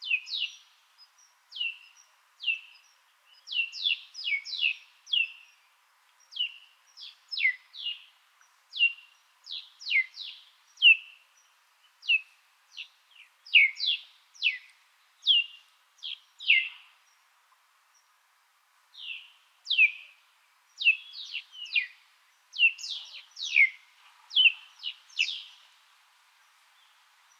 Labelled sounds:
White-browed Laughingthrush (Pterorhinus sannio)
- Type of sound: call